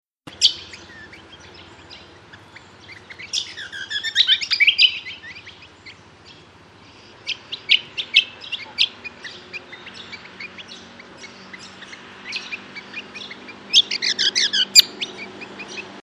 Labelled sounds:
Indonesian Honeyeater (Lichmera limbata)
- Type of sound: song?
- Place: Bali Botanical Gardens, Bali, Indonesia
- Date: 2009-07-10